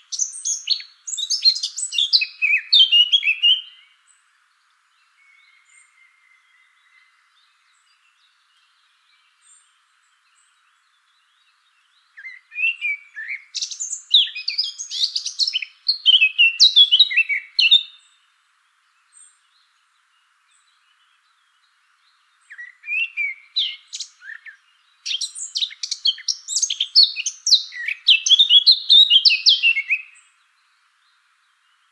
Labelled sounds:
Eurasian Blackcap (Sylvia atricapilla)
- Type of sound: song